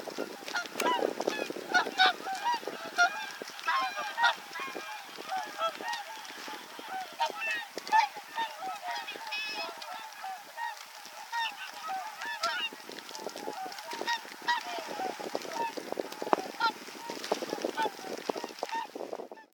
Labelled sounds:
Whooper Swan (Cygnus cygnus)